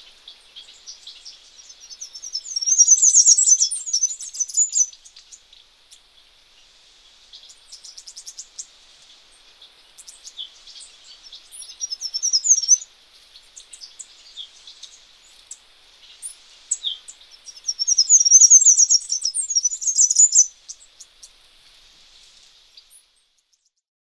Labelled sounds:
Three-striped Warbler (Basileuterus tristriatus)
- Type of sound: song